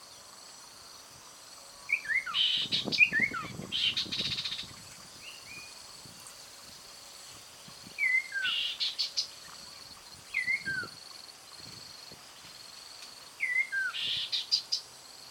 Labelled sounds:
Chestnut-capped Babbler (Timalia pileata)